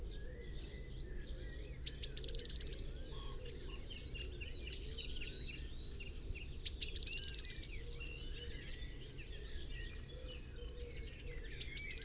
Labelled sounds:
Great Tit (Parus major)
- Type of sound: call
- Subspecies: newtoni
- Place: Ryedale District (near West Lutton), North Yorkshire, England, United Kingdom
- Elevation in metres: 100
- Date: 2018-05-15 06:13